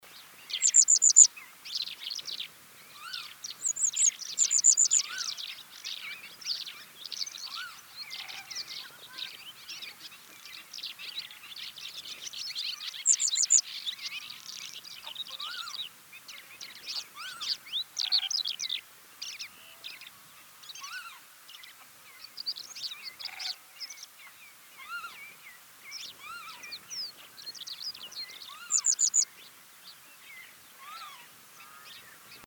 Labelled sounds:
Eastern Yellow Wagtail (Motacilla tschutschensis)
- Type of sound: song
- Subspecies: macronyx
- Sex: male
- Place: Bayan Nuur, Mongolia
- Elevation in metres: 950
- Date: 2018-06-18 18:29